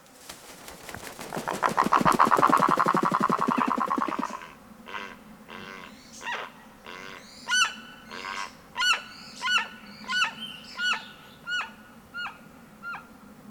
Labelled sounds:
White-winged Guan (Penelope albipennis)
- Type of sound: call
- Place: Chaparri EcoLodge, near Chongoyape, Lambayeque, Peru
- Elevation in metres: 440
- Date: 2016-07-11 06:00
- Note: Bird leaving roost tree. wingbeats heard then wing rattle in flight, calls from a 2nd bird where the first bird landed